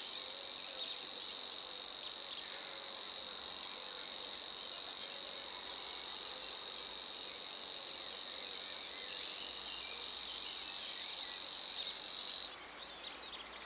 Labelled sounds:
Savi's Warbler (Locustella luscinioides)